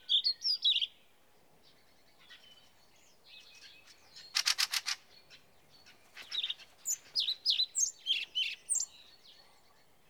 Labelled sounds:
European Pied Flycatcher (Ficedula hypoleuca)
- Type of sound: song